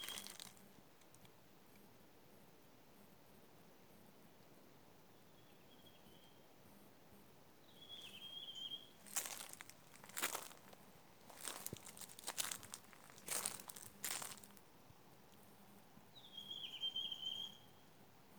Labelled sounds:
Rufous Sibia (Heterophasia capistrata)
- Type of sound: song